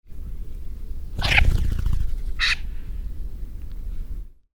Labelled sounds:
Common Snipe (Gallinago gallinago)
- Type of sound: call, flight call
- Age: adult
- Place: Gmina Kampinos (near Kampinos), warszawski zachodni, mazowieckie, Poland
- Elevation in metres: 90
- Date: 2020-04-03 22:00